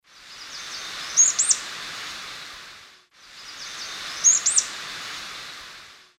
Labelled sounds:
Tawny-rumped Tyrannulet (Phyllomyias uropygialis)
- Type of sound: call
- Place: Loja: Celica, Ecuador
- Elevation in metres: 2100